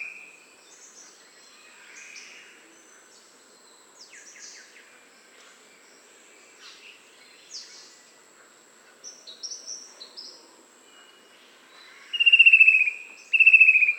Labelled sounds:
Fan-tailed Cuckoo (Cacomantis flabelliformis)
- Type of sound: song